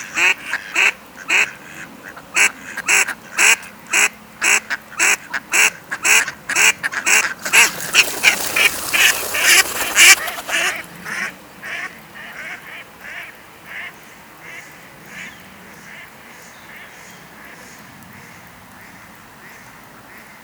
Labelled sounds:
Mallard (Anas platyrhynchos)